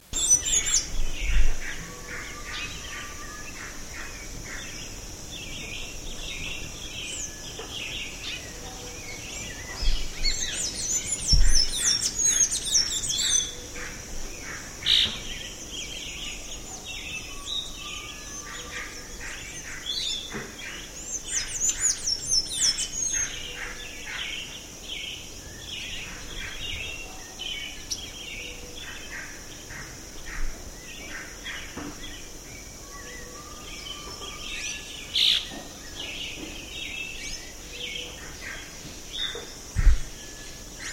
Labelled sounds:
Blue-grey Tanager (Thraupis episcopus)
- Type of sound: song
- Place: Amazonia Lodge, Alto Madre de Dios, Peru
- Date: 2004-12-03 15:50
- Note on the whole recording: presumed male near nest with incubating female (or do both sexes incubate?)